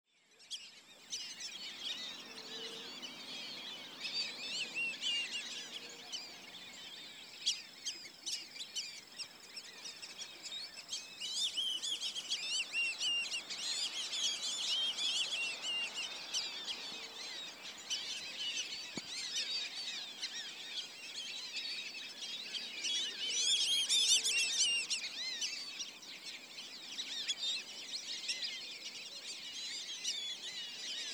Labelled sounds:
Black-bellied Whistling Duck (Dendrocygna autumnalis)
- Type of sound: call, song
- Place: Humedal Tembladera, El Oro, Ecuador
- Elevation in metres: 10
- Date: 2018-08-04 07:00
- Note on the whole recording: A large number of birds (> 1000) on the edge of the lagoon